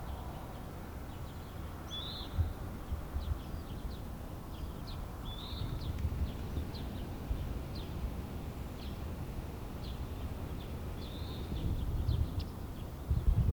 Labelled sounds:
Western Wood Pewee (Contopus sordidulus)
- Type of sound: song
- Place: Cut Bank, Glacier County, Montana, United States
- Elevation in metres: 1100
- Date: 2016-08-26 08:29